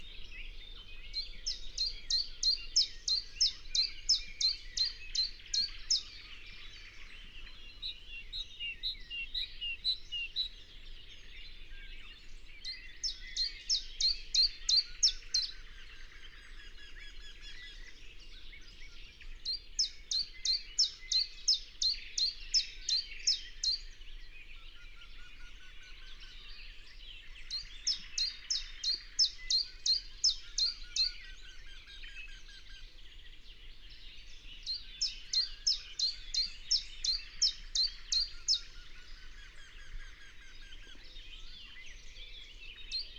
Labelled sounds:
Common Chiffchaff (Phylloscopus collybita)
- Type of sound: song
- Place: Gmina Białowieża (near Białowieża), Hajnówka County, Podlaskie Voivodeship, Poland
- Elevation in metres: 150
- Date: 2014-05-11 05:03